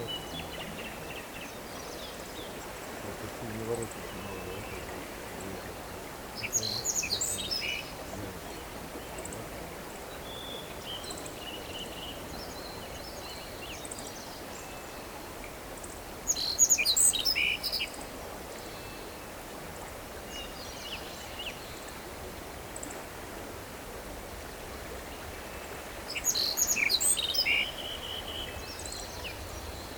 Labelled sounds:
Meadow Bunting (Emberiza cioides)
- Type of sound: song